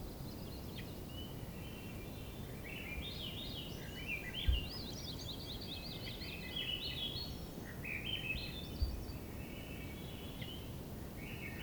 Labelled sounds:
Swainson's Thrush (Catharus ustulatus)
- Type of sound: song
- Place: Bowman Lake GNP, Flathead County, Montana, United States
- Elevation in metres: 1200
- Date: 2016-06-16 21:35